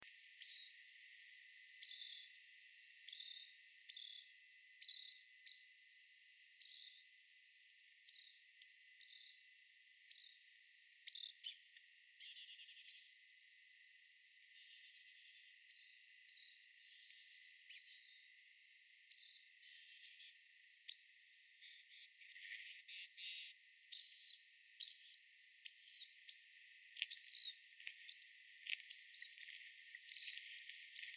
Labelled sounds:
Rock Wren (Salpinctes obsoletus)
- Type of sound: call
- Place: Brady, McCulloch County, Texas, United States
- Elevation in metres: 550
- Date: 2015-12-01 11:30